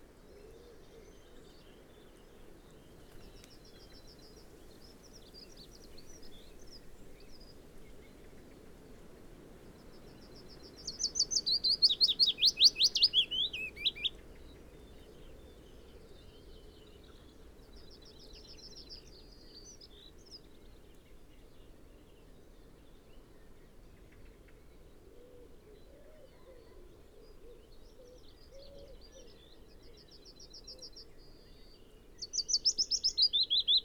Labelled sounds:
Willow Warbler (Phylloscopus trochilus)
- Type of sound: song